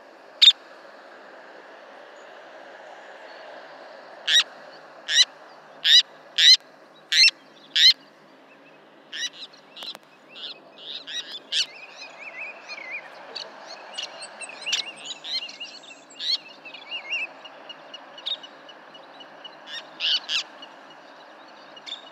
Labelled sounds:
Least Tern (Sternula antillarum)